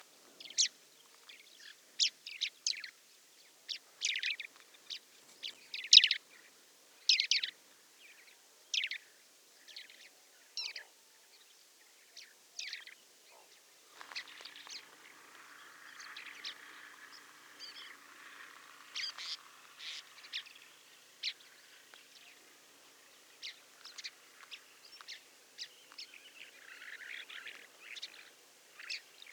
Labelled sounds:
Blyth's Pipit (Anthus godlewskii)
- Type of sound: flight call
- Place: Ögiy, Ulziit, Arkhangai, Mongolia
- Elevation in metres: 1300
- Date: 2022-09-09 08:00